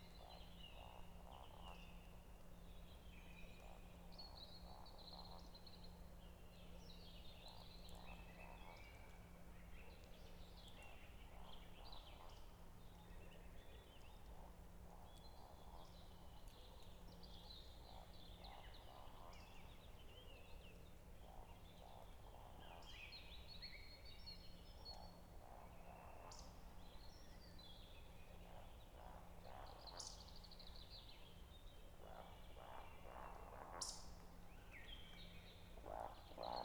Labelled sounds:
Eurasian Woodcock (Scolopax rusticola)
- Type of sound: song